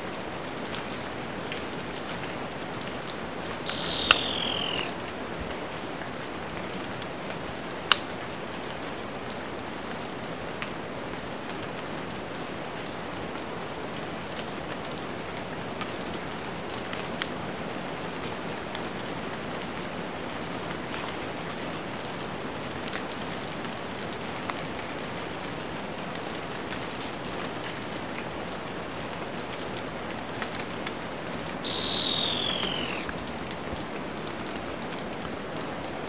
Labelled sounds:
Rufous-headed Pygmy Tyrant (Pseudotriccus ruficeps)
- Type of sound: song